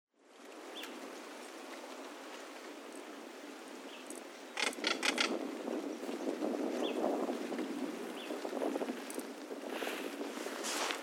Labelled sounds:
Crested Caracara (Caracara plancus)
- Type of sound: call
- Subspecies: plancus
- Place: Marban, Departamento del Beni, Bolivia
- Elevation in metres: 160
- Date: 2016-09-04 10:00
- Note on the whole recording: Rattle vocalizations given between two birds (pair?) as they threw their heads back over their backs. Perched about 5m up in crown of mostly leafless tree along sluggish waterway with dense riparian scrub. Strong wind